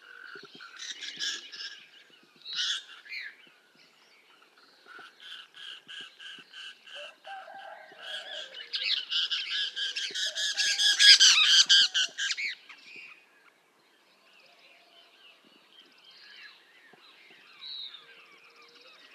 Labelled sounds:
Cassin's Kingbird (Tyrannus vociferans)
- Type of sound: call